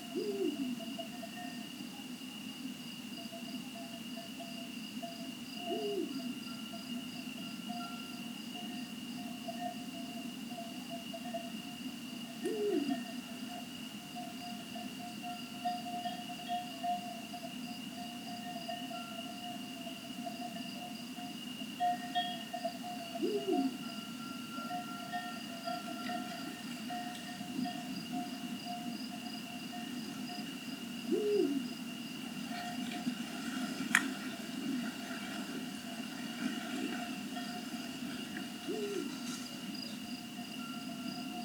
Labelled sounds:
Eurasian Eagle-Owl (Bubo bubo)
- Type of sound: call